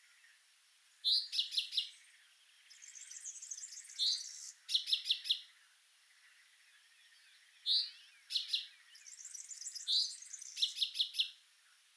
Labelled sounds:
Common Chaffinch (Fringilla coelebs)